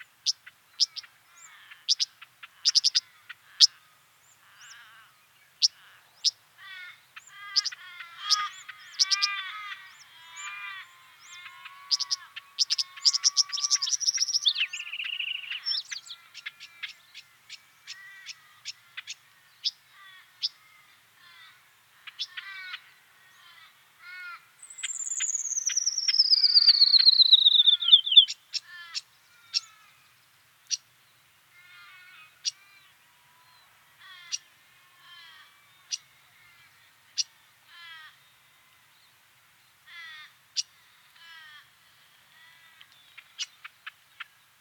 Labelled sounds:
Tawny Grassbird (Cincloramphus timoriensis)